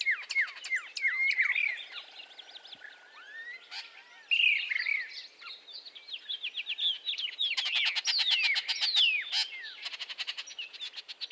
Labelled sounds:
Bullock's Oriole (Icterus bullockii)